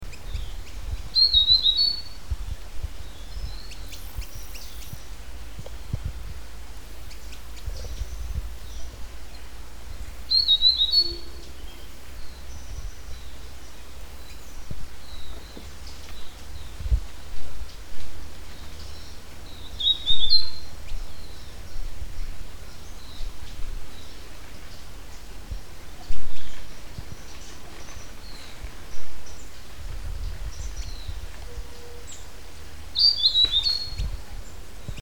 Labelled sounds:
Grey-headed Canary-flycatcher (Culicicapa ceylonensis)
- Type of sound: song
- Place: Ooty, Tamil Nadu, India
- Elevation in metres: 2250
- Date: 2010-01-21